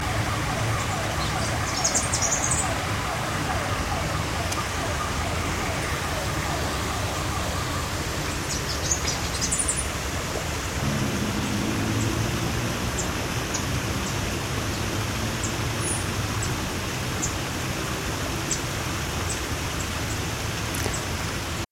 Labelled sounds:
Tennessee Warbler (Leiothlypis peregrina)
- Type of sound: call, song
- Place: Jardin Botanico, Quito, Ecuador
- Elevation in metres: 2800
- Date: 2016-03-09 09:00